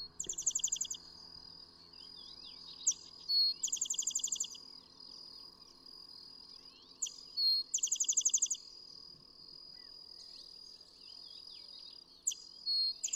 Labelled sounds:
Rufous-winged Sparrow (Peucaea carpalis)